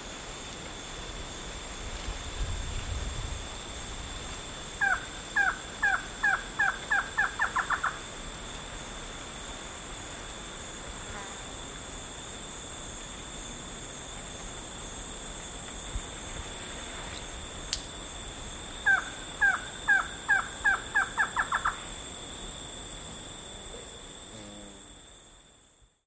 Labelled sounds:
Northern Slaty Antshrike (Thamnophilus punctatus)
- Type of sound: song